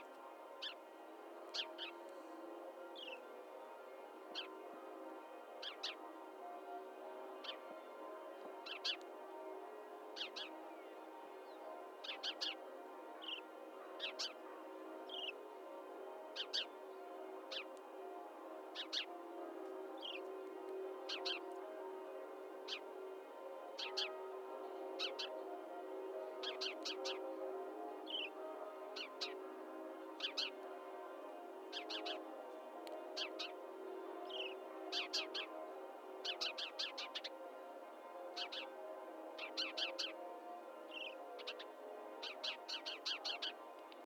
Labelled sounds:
House Sparrow (Passer domesticus)